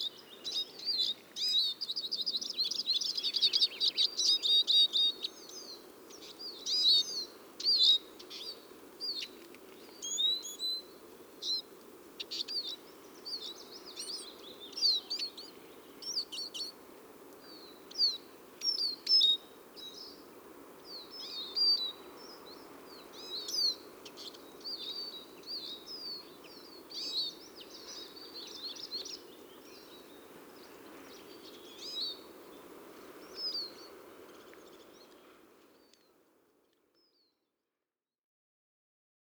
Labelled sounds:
Eurasian Siskin (Spinus spinus)